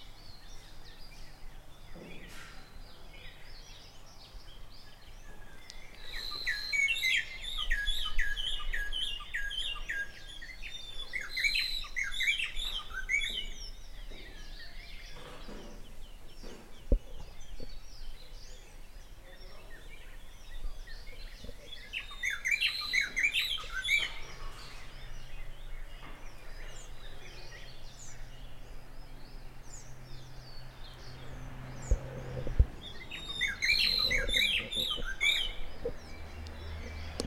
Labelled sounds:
White-browed Robin-Chat (Cossypha heuglini)
- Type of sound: song